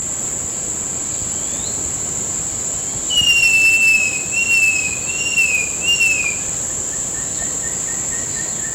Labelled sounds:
Cinereous Mourner (Laniocera hypopyrra)
- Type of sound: call
- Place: Caño Colorado, Monagas, Venezuela
- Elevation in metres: 0
- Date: 1994-08-25
- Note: ID certainty 100%. (Archiv. tape 10 side B track 38 seq. A)